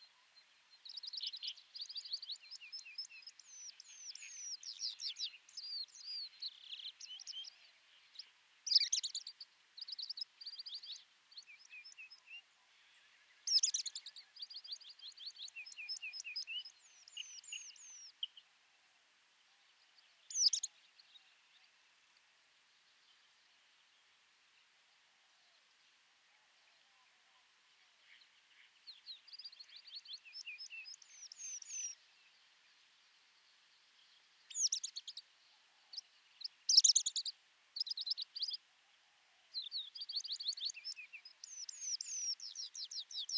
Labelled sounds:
Red-throated Pipit (Anthus cervinus)
- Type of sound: song